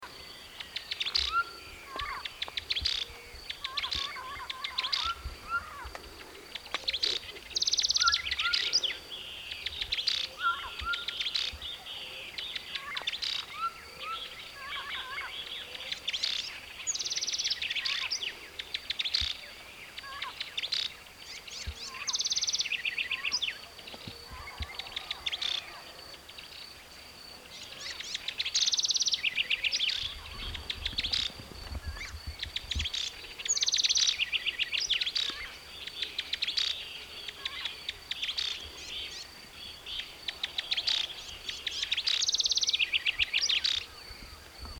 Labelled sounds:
Rufous-sided Pygmy Tyrant (Euscarthmus rufomarginatus)
- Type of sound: song
- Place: Pampa de San Lorenzo, Riberalta, Beni, Bolivia
- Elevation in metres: 160
- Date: 2018-07-23 07:00